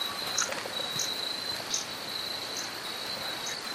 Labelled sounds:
Purple-crowned Plovercrest (Stephanoxis loddigesii)
- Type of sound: flight call
- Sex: female
- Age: adult
- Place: Estrada Ribeirão do Tigre, Rio dos Cedros, Santa Catarina, Brazil
- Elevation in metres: 650
- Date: 2022-05-14 9:09